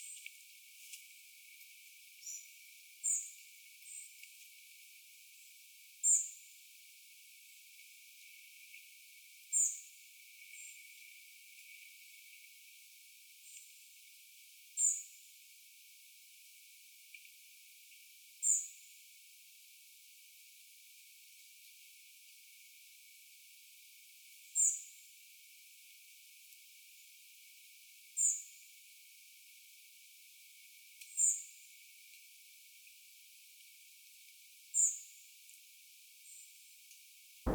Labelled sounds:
Spotted Flycatcher (Muscicapa striata)
- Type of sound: call